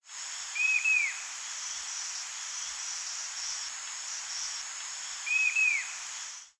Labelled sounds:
Yellow-crowned Tyrannulet (Tyrannulus elatus)
- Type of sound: call
- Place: Pantiacolla Lodge, Madre de Dios, Peru
- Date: 2009-07-27 13:00
- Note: ID certainty 100%. (Archiv. tape 545 side A track 85 seq. A)